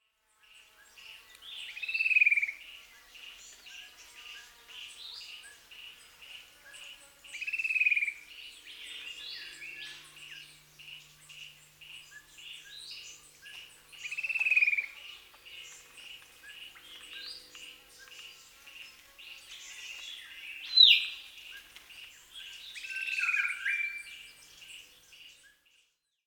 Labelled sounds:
Fan-tailed Cuckoo (Cacomantis flabelliformis)
- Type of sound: song
- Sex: male
- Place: Barren Grounds, New South Wales, Australia
- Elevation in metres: 600
- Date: 2013-11-24 10:30